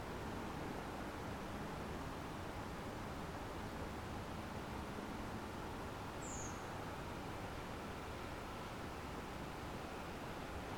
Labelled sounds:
Redwing (Turdus iliacus)
- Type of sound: nocturnal flight call
- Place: Great Britain (near London), Greater London, England, United Kingdom
- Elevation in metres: 70
- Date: 2020-10-08 23:00